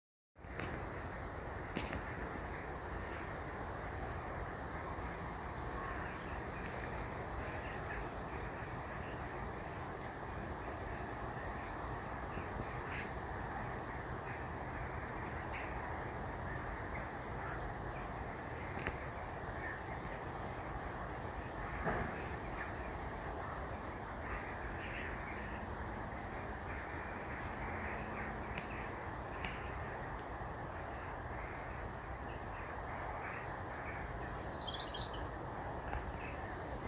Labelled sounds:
European Robin (Erithacus rubecula)
- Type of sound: call, song
- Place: Hagenbroek, Lier, Flanders, Belgium
- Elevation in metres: 10
- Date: 2021-10-19